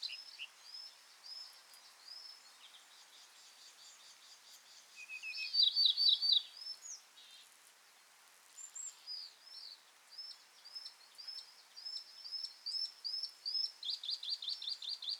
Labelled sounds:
Bluethroat (Luscinia svecica)
- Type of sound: song